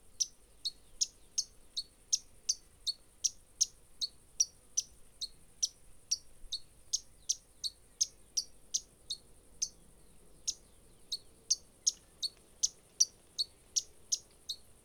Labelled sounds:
White-vented Violetear (Colibri serrirostris)
- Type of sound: song